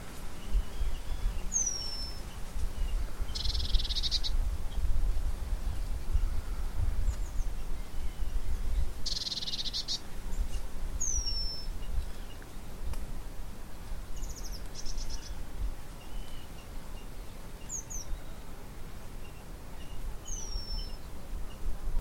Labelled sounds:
Eurasian Penduline Tit (Remiz pendulinus)
- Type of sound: call
- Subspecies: pendulinus
- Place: Naszály, Tata District, Komárom-Esztergom, Hungary
- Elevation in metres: 110
- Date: 2021-08-07 11:51